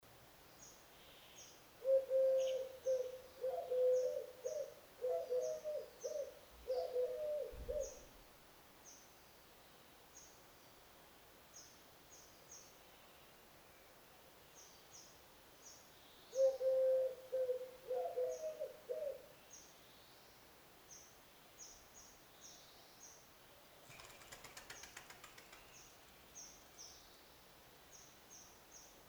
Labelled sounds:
Eurasian Collared Dove (Streptopelia decaocto)
- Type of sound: song
- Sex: male
- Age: adult
- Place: Córdoba, Córdoba, Andalucía, Spain
- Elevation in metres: 130
- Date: 2018-03-26
- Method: in the hand
- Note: grabado desde el patio de mi casa. Me frecuentan tantas especies de aves porque cerca hay un palacio con una gran zona ajardinada